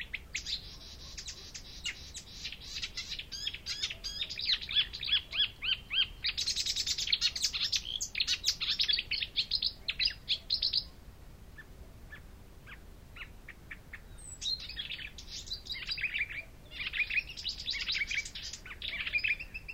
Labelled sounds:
Marsh Warbler (Acrocephalus palustris)
- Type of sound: song